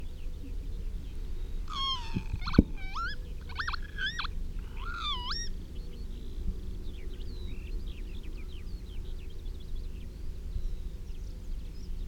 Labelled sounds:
Northern Lapwing (Vanellus vanellus)
- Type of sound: song
- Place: Ryedale District (near West Lutton), North Yorkshire, England, United Kingdom
- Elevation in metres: 100
- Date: 2009-03-26
- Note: Northern lapwing song ... not filtered ... parabolic ... background noise ... recording early morning